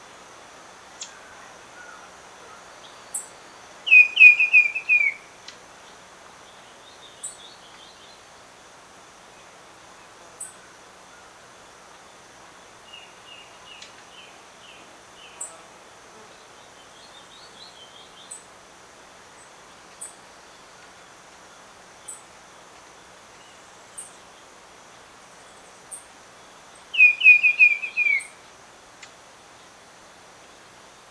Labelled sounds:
White-winged Becard (Pachyramphus polychopterus)
- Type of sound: song
- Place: Bremen-Cuchillas, Vereda Cruces, Filandia, Quindío, Colombia
- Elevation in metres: 1890
- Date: 2009-06-17 15:20